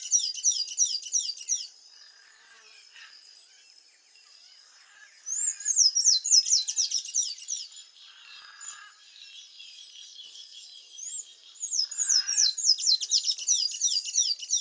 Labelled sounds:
Sayaca Tanager (Thraupis sayaca)
- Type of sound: dawn song